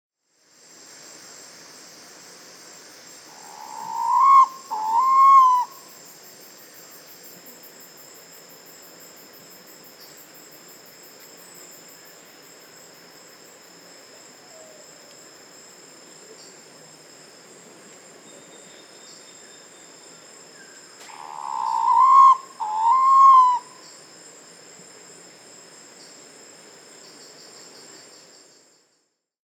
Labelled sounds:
North Moluccan Pitta (Erythropitta rufiventris)
- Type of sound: song
- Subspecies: rufiventris
- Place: Weda, Central Halmahera, North Maluku, Indonesia
- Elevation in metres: 80
- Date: 2019-09-01 10:00